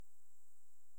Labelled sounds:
Dark Bush-cricket (Pholidoptera griseoaptera)
- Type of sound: calling song
- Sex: male
- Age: adult
- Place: Vaals, Vijlen, Groenenweg, Netherlands
- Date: 2017-09-17 07:00